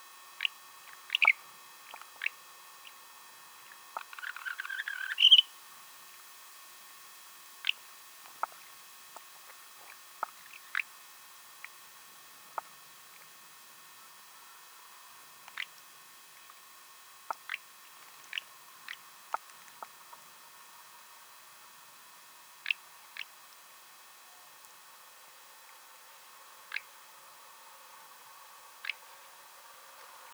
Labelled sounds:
Red-rumped Wheatear (Oenanthe moesta)
- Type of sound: song